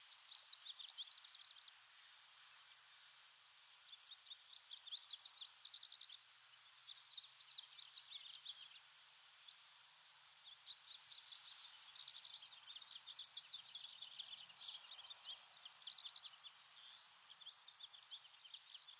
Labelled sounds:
Grasshopper Sparrow (Ammodramus savannarum)
- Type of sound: song